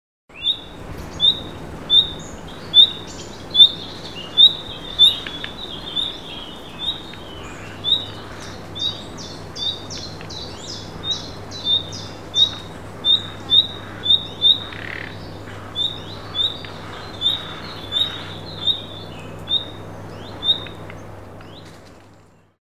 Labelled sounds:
Common Nightingale (Luscinia megarhynchos)
- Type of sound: alarm call
- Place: Mannheim, Karlsruhe, Baden-Württemberg, Germany
- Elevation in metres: 90
- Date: 2015-06-14 06:50
- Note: Warning calls of a bird on the ground. Reason for the calls was the presence of a family of Eurasian Jays in the canopy of the trees. Recording Equipment: Sennheiser ME 67, Sound devices 702